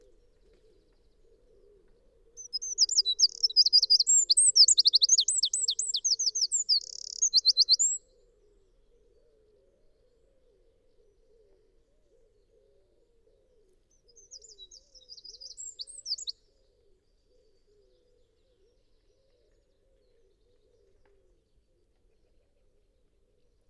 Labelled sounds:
Eurasian Wren (Troglodytes troglodytes)
- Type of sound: song
- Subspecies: troglodytes
- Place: Ryedale District (near Helperthorpe), North Yorkshire, England, United Kingdom
- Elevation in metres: 80
- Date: 2022-07-13 04:54